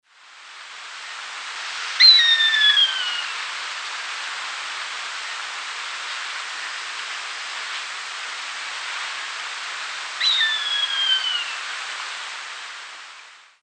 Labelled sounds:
Short-tailed Hawk (Buteo brachyurus)
- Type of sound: call
- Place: PN Itatiaia-Maromba, Rio de Janeiro, Brazil
- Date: 1990-08-04